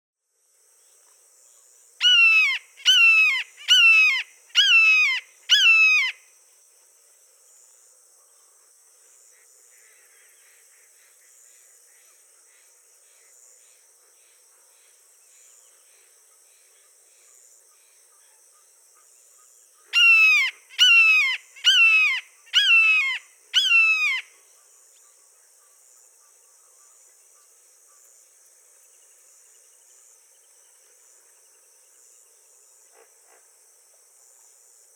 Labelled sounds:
Red-shouldered Hawk (Buteo lineatus)
- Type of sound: call, flight call
- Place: Viera Wetlands, Florida, United States
- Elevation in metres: 10
- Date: 2013-08-25 07:35
- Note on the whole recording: perched, but flew away during last calls